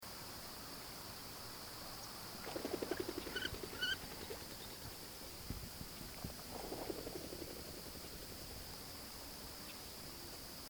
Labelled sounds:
Wood Duck (Aix sponsa)
- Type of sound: call, flight call
- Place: Watts Flats Wildlife Management Area, Town of Harmony (near Ashville), Chautauqua County, New York, United States
- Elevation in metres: 440
- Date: 2016-08-24 07:31
- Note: No filtering or db boost used. The wing beats of a second bird can be heard after the flight call of the first bird